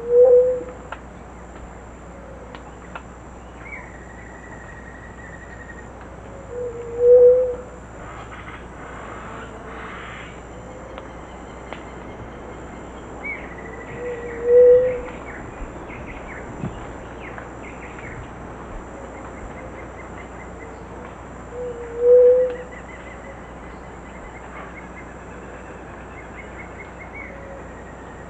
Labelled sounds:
Grey-fronted Dove (Leptotila rufaxilla)
- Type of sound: song